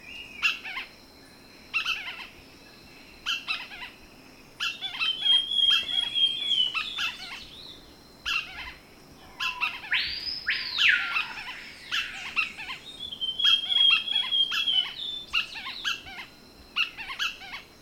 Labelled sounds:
Ruddy Spinetail (Synallaxis rutilans)
- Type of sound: song
- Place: Parauapebas, Pará, Brazil
- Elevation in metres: 480
- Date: 2022-04-12 08:00